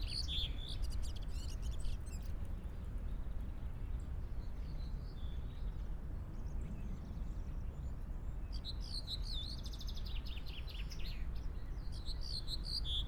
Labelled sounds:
Common Chaffinch (Fringilla coelebs)
- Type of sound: song